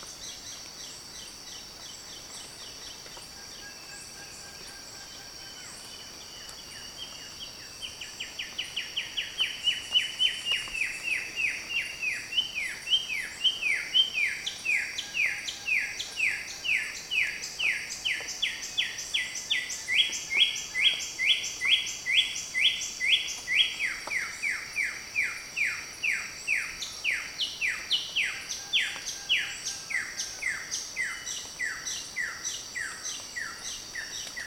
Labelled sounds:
Olive Tanager (Chlorothraupis frenata)
- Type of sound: song